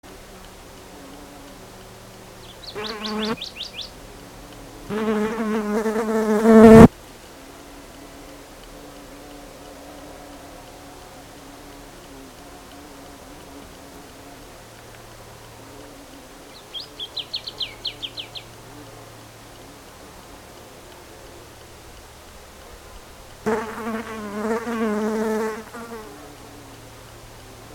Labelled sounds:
Dusky Warbler (Phylloscopus fuscatus)
- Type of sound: song
- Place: Khonuu, Momskiy Natsional'nyy Ulus, Sakha Republic, Russian Federation
- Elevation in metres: 200
- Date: 2021-06-04 09:00